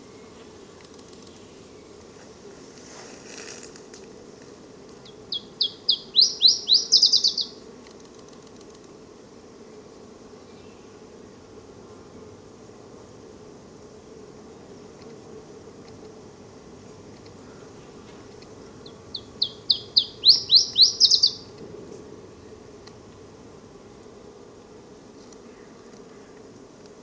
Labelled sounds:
Iberian Chiffchaff (Phylloscopus ibericus)
- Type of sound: song